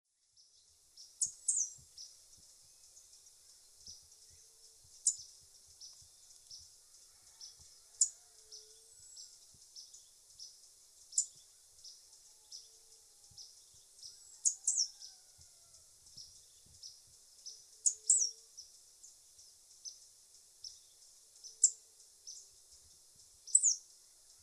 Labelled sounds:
Chestnut-capped Warbler (Basileuterus delattrii)
- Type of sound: call
- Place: Morazan, El Salvador
- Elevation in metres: 1400
- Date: 2014-01-13 07:00